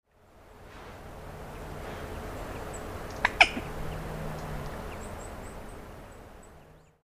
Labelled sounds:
Common Moorhen (Gallinula chloropus)
- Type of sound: call
- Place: Golfteich, Duene, Heligoland, Schleswig-Holstein, Germany
- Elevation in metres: 0
- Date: 2012-10-18 08:47
- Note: Probable migrant. Adult bird foraging in a reedbed of a pond. Recording equipment: Sennheiser ME67, Sound Devices 702